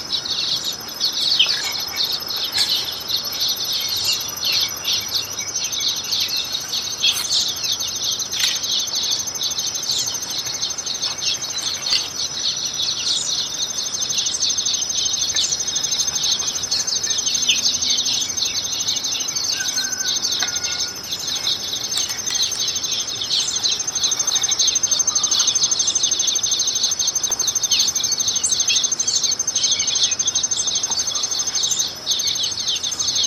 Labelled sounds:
Common Waxbill (Estrilda astrild)
- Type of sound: song